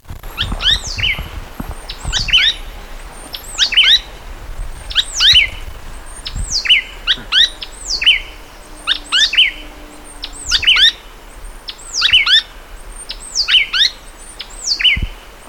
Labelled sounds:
Azara's Spinetail (Synallaxis azarae)
- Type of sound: song
- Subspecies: media
- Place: Bellavista, Tandayapa, Ecuador
- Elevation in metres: 2200
- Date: 1998-03-01